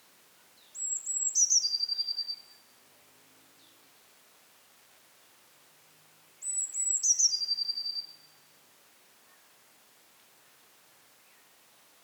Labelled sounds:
Eurasian Blue Tit (Cyanistes caeruleus)
- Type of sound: song